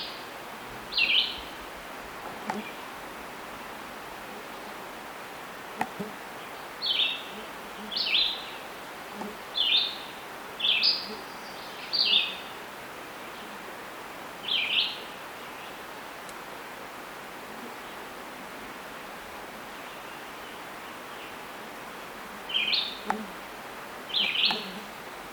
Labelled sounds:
Red-eyed Vireo (Vireo olivaceus)
- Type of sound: song